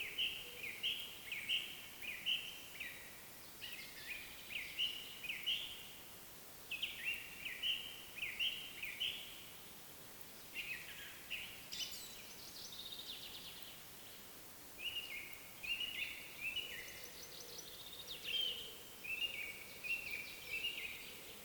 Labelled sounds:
Song Thrush (Turdus philomelos)
- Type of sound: song